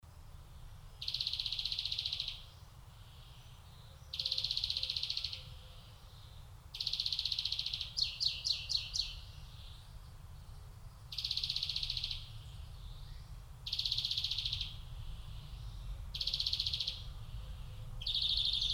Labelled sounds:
European Greenfinch (Chloris chloris)
- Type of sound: song
- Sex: male
- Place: Córdoba, Córdoba, Andalucía, Spain
- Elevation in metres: 110
- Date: 2018-04-01